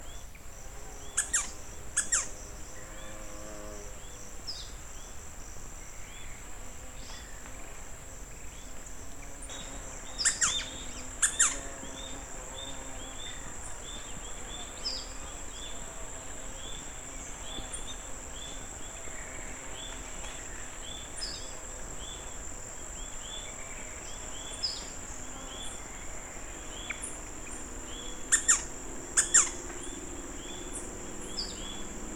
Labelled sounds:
Slaty-capped Flycatcher (Leptopogon superciliaris)
- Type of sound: call
- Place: Canoabo area, Carabobo, Venezuela
- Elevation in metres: 200
- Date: 1997-12-23 09:30
- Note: ID certainty 100%. (Archiv. tape 63 side B track 33 seq. A)